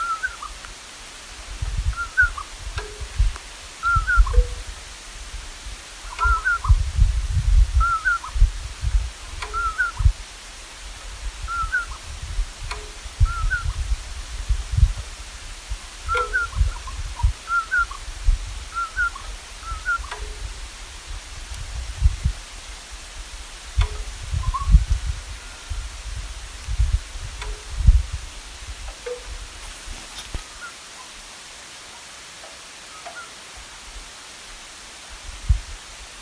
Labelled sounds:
Common Poorwill (Phalaenoptilus nuttallii)
- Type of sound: call, song
- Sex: male
- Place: County Rd. 15/Hester Rd. at Kansas border, Dundy County, Nebraska, United States
- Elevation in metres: 1000
- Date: 2017-04-08 21:00
- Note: Recorded with iPhone SE. Amplification, noise reduction, and high pass filter used in Audacity to reduce background noise. Early arrival date for this species in Nebraska. At least two birds heard on either side of state line (mostly singing from Nebraska side though). Same birds as XC380709